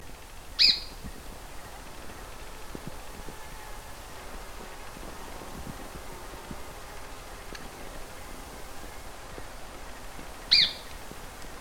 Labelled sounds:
Merida Tapaculo (Scytalopus meridanus)
- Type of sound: call
- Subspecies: fuscicauda
- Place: Guaramacal NP, Trujillo, Venezuela
- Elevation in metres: 1600
- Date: 1997-12-30 08:00
- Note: ID certainty 100%. (Archiv. tape 64 side A track 21 seq. B)